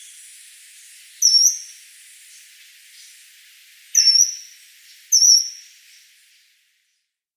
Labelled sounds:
Ochre-lored Flatbill (Tolmomyias flaviventris)
- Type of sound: call
- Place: Reserva Ecológica de Guapi Açu (REGUA), RJ, Brazil
- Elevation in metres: 30
- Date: 2015-08-27 10:30